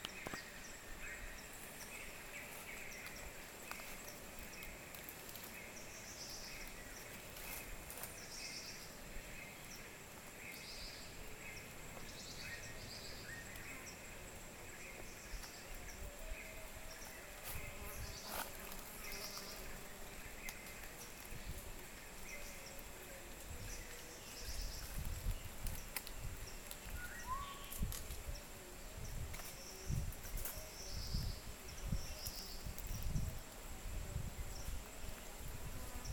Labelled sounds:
Dark-throated Oriole (Oriolus xanthonotus)
- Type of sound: call
- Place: Meru Betiri National Park Java, Indonesia
- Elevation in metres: 10
- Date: 2017-09-08 11:30